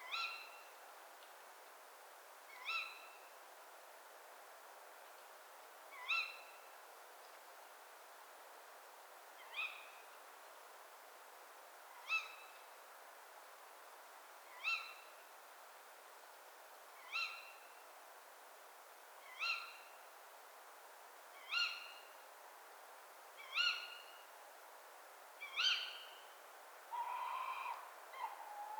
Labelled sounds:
Tawny Owl (Strix aluco)